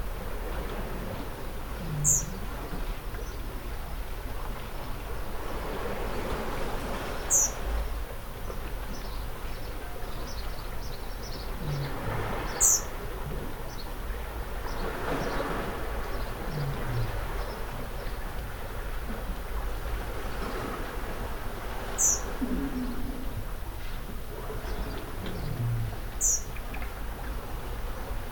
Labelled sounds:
Mediterranean Flycatcher (Muscicapa tyrrhenica)
- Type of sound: call